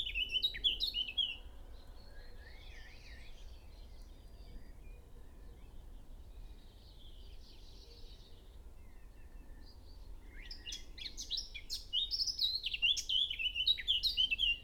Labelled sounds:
Eurasian Blackcap (Sylvia atricapilla)
- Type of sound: song